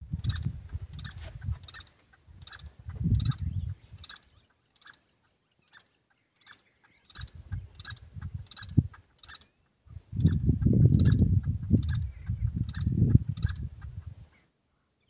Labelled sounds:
Usambiro Barbet (Trachyphonus usambiro)
- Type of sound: duet, song
- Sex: female, male
- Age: adult
- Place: Seronera, Serengeti, Mara Region, Tanzania
- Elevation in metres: 1500
- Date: 2022-12-08 11:45